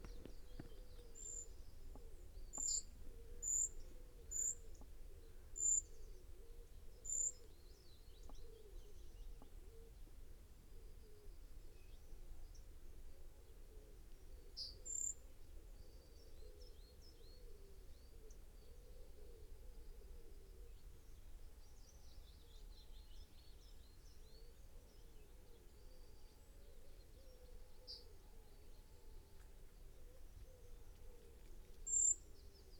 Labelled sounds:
Eurasian Treecreeper (Certhia familiaris)
- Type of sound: call
- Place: Ryedale District, (near West Lutton), North Yorkshire, England, United Kingdom
- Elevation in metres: 90
- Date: 2019-08-03 08:20
- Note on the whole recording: Treecreeper call ... not filtered ... parabolic ... background noise